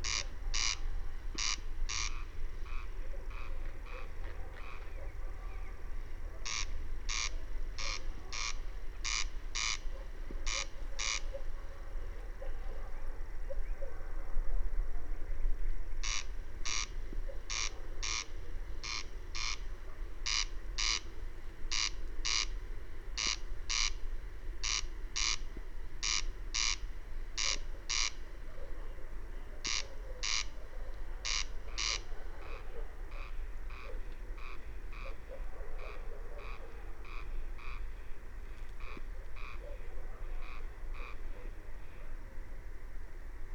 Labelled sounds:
Corn Crake (Crex crex)
- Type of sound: song